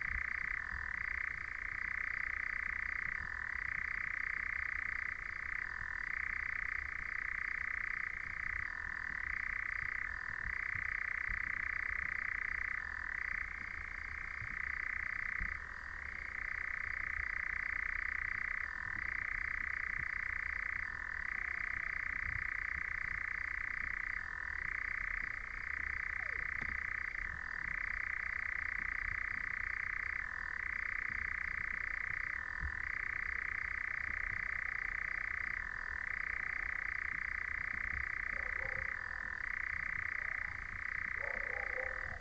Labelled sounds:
European Nightjar (Caprimulgus europaeus)
- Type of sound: song